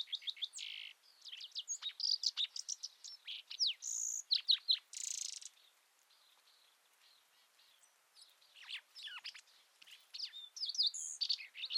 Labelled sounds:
Green-tailed Towhee (Pipilo chlorurus)
- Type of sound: song